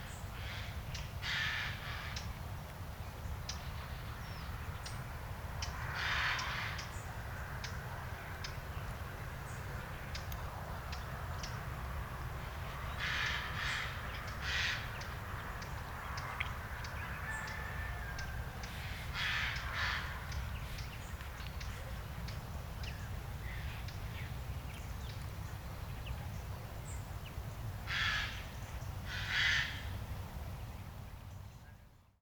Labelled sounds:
Eurasian Jay (Garrulus glandarius)
- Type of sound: call